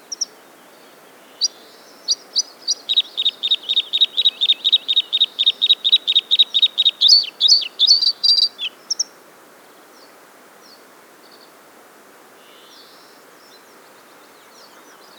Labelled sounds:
Bluethroat (Luscinia svecica)
- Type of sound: song